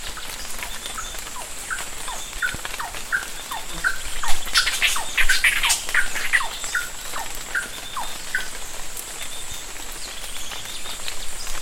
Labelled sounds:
Bicolored Wren (Campylorhynchus griseus)
- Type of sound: song
- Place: Santuario de fauna y flora los Colorados, San Juán Nepomuceno, Bolívar, Colombia
- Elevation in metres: 260
- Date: 2017-08-06 07:00
- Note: A female with a juvenile foraging in woodland near the C. nuchalis family, but on the ground in contrast with C. nuchalis family group who were foraging in a tree. Recording distance was 9 meters